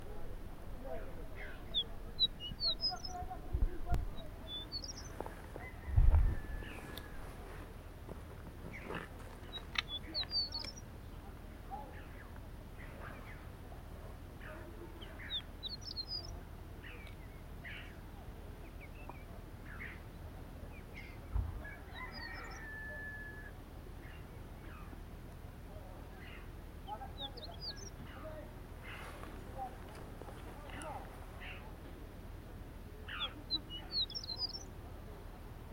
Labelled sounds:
Horned Lark (Eremophila alpestris)
- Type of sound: song
- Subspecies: atlas
- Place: Al Haouz, Marrakech-Safi, Morocco
- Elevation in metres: 2600
- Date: 2019-03-27 14:00